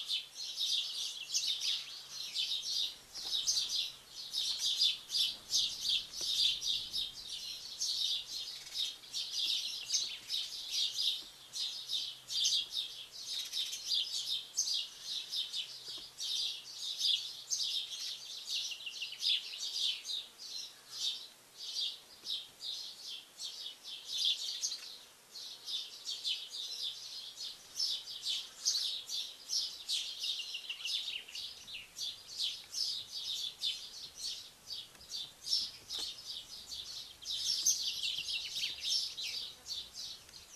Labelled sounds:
House Sparrow (Passer domesticus)